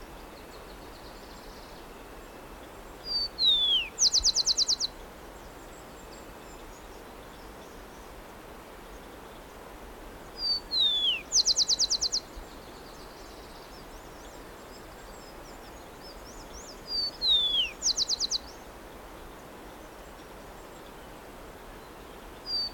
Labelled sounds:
Rufous-collared Sparrow (Zonotrichia capensis)